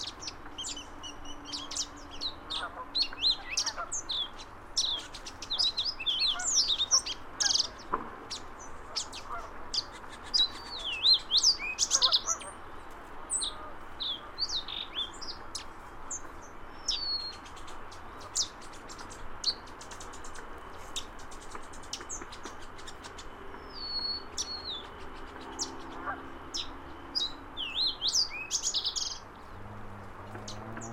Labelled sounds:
Sooty Fox Sparrow (Passerella unalaschcensis)